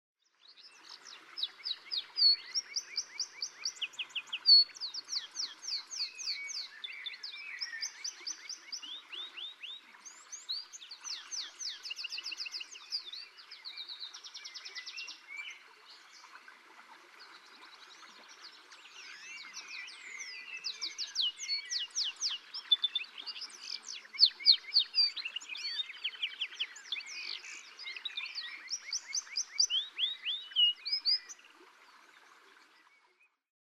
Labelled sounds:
Atlantic Canary (Serinus canaria)
- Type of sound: song
- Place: Ribeira Da Vaca, Madeira, Madeira, Portugal
- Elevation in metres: 480
- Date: 2017-06-03 15:00